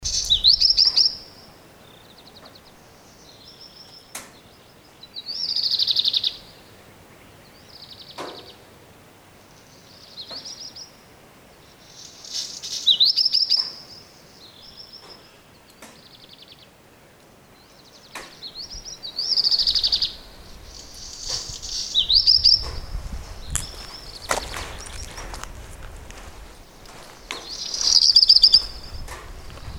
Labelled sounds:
Black Redstart (Phoenicurus ochruros)
- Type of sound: song
- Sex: male
- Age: adult
- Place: Röblingen am See (near Seegebiet Mansfelder Land), Sachsen-Anhalt, Germany
- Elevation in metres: 100
- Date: 2020-05-02 04:30
- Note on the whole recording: different singers in one recording